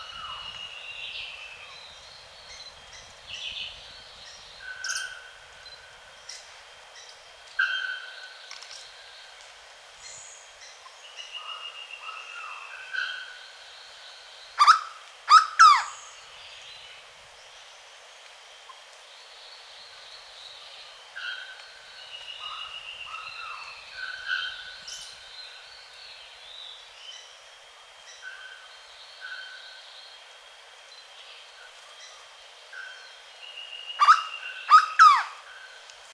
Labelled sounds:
Hooded Berryeater (Carpornis cucullata)
- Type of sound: song